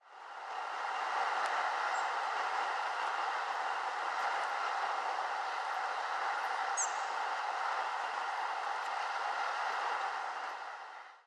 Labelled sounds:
European Robin (Erithacus rubecula)
- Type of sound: nocturnal flight call
- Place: Landsort, Nynäshamn Municipality, Stockholms län, Sweden
- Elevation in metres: 40
- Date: 2021-10-11 23:30